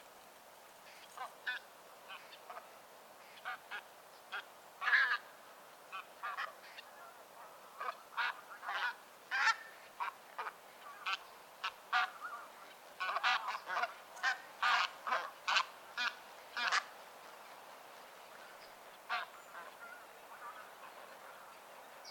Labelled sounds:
Tundra Bean Goose (Anser serrirostris)
- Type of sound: flight call
- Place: Otmuchow, Silesia, Poland
- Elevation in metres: 200
- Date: 2019-10-25 17:25
- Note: lake